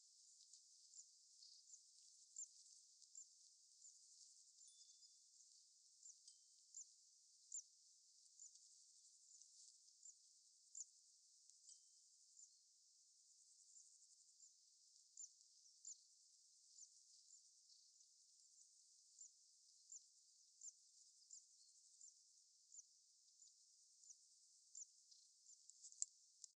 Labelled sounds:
Zitting Cisticola (Cisticola juncidis)
- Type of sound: song
- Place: Bingenheimer Ried, Hessen, Germany
- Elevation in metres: 120
- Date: 2020-07-07 12:00